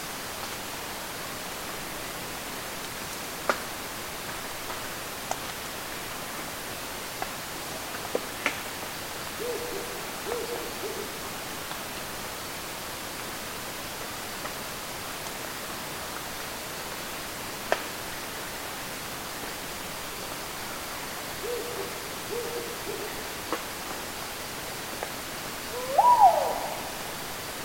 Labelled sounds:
African Wood Owl (Strix woodfordii)
- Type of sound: call